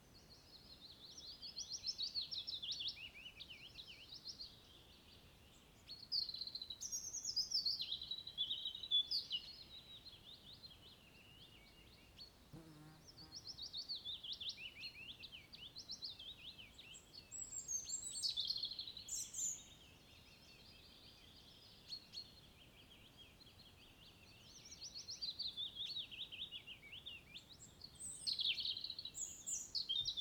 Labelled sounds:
European Robin (Erithacus rubecula)
- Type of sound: song